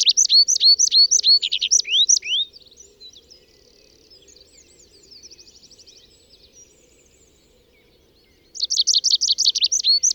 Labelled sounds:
Tree Pipit (Anthus trivialis)
- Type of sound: song